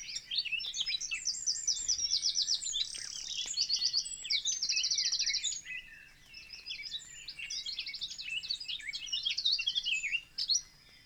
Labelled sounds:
Eurasian Blackcap (Sylvia atricapilla)
- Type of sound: song